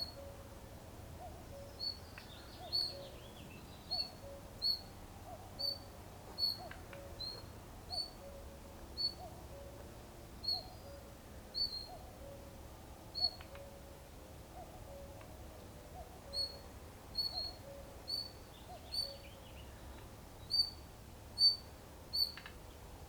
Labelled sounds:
Thrush Nightingale (Luscinia luscinia)
- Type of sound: alarm call